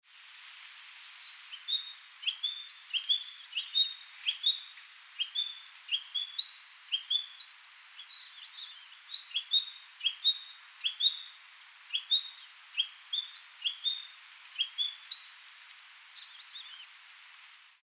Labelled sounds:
Anchieta's Sunbird (Anthreptes anchietae)
- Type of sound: song
- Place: Kasanka National Park, Zambia
- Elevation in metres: 1200
- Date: 2020-03-12